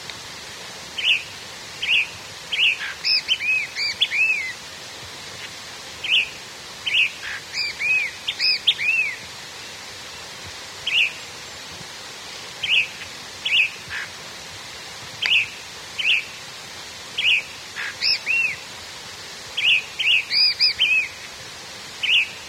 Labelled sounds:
Chilean Elaenia (Elaenia chilensis)
- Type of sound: dawn song